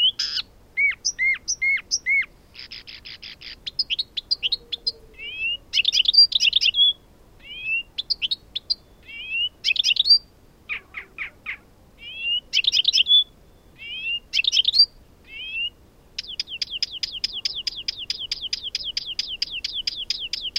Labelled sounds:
Blyth's Reed Warbler (Acrocephalus dumetorum)
- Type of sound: song